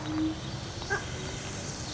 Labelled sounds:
Squacco Heron (Ardeola ralloides)
- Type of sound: call, flight call
- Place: Aqaba, Aqaba Qasabah District, Aqaba Governorate, Jordan
- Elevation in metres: 10
- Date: 2023-04-08 10:30